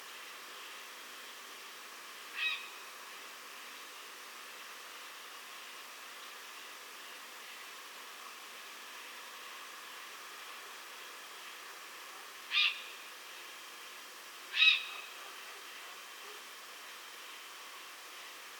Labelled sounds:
Grey Heron (Ardea cinerea)
- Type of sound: nocturnal flight call
- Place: Plaça Vila VNG - Catalunya, Spain
- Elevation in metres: 20
- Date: 2021-12-15 03:21